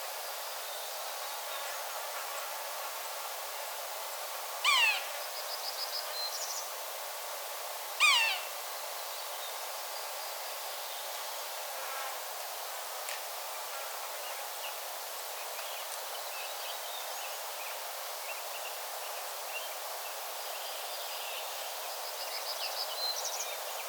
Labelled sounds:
Red-breasted Sapsucker (Sphyrapicus ruber)
- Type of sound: call